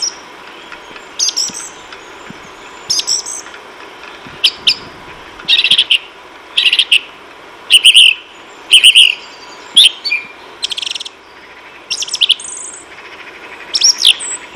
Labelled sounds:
Song Thrush (Turdus philomelos)
- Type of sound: song